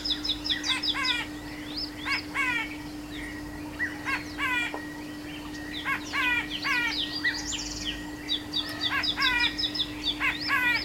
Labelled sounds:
Yellow-bellied Greenbul (Chlorocichla flaviventris)
- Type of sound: call